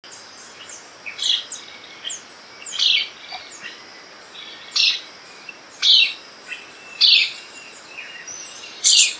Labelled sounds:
Black-capped Foliage-gleaner (Philydor atricapillus)
- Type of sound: song
- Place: Vila residencial usina GPS Copel, Antonina, Paraná, Brazil
- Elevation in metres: 130
- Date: 2017-11-06 09:03